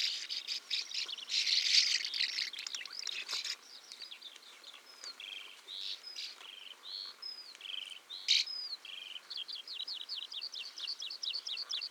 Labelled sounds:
Sand Martin (Riparia riparia)